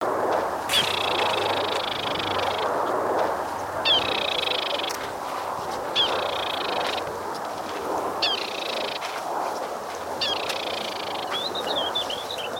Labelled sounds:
Asian Desert Warbler (Curruca nana)
- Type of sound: call, song
- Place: Amram's Pillars, Israel
- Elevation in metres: 320
- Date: 2017-02-21 10:30